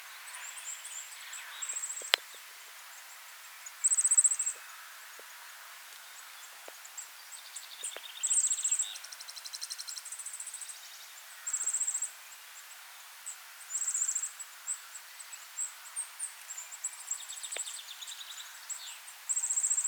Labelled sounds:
Coal Tit (Periparus ater)
- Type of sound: call
- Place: Miesbach (near Bayrischzell), Oberbayern, Bayern, Germany
- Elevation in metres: 900
- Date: 2017-05-04 07:30